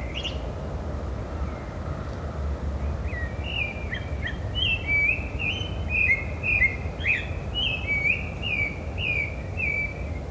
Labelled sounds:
Rufous-bellied Thrush (Turdus rufiventris)
- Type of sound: song